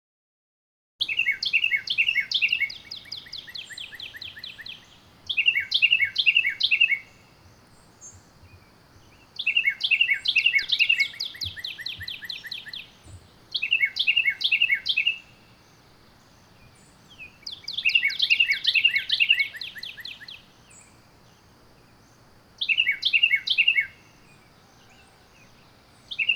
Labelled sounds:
Carolina Wren (Thryothorus ludovicianus)
- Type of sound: song, two types of call on this recording
- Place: Kiantone (near Jamestown), Chautauqua County, New York, United States
- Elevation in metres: 460
- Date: 2020-08-06 06:00